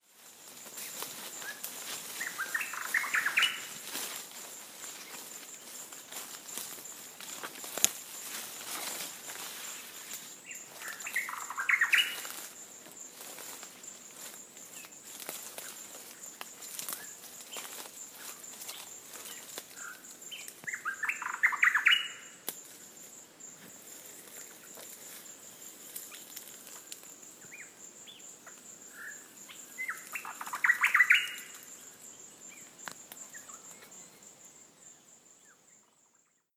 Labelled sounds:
Eastern Nicator (Nicator gularis)
- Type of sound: song
- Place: Arabuko-Sokoke Forest, Kilifi County, Kenya
- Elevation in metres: 20
- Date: 2017-08-26 09:00
- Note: Bird glimpsed flying between perches, 5-7m high, in mature Brachystegia woodland